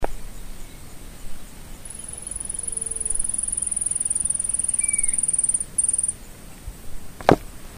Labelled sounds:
Gilded Sapphire (Hylocharis chrysura)
- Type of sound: song
- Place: Estancia La Sirena, Ruta 40 y 42, San Martin, Corrientes, Argentina
- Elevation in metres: 40
- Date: 2011-11-27